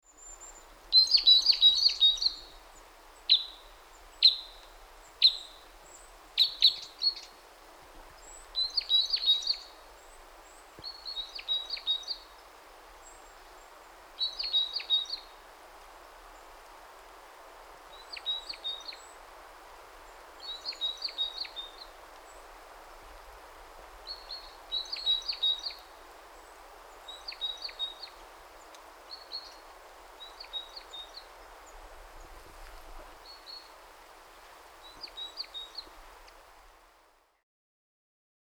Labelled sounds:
Red Crossbill (Loxia curvirostra)
- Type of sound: call, song
- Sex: male
- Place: Gmina Lipowiec Kościelny (near Mława), mławski, mazowieckie, Poland
- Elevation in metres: 180
- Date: 2017-02-21 09:30